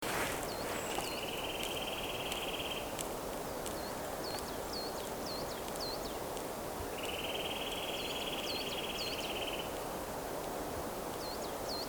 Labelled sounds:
Eurasian Nuthatch (Sitta europaea)
- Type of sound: song
- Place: Volzhsky District, Mari El Republic, Russian Federation
- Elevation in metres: 80
- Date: 2015-04-04 14:00